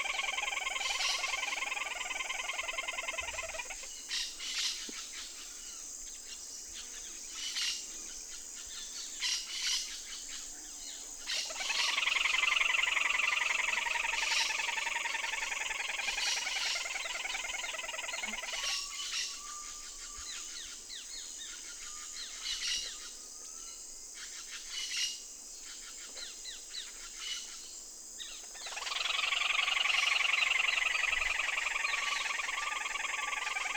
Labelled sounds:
Black-banded Crake (Laterallus fasciatus)
- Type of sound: song